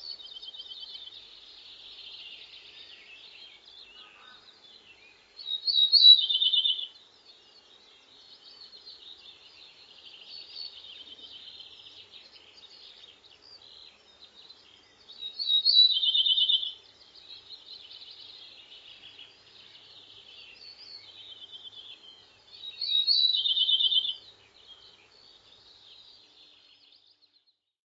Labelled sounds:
Ortolan Bunting (Emberiza hortulana)
- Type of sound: song